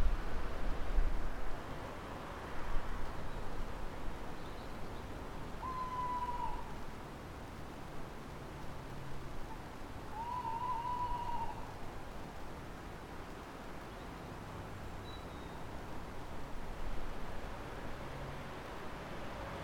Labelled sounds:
Tawny Owl (Strix aluco)
- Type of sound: song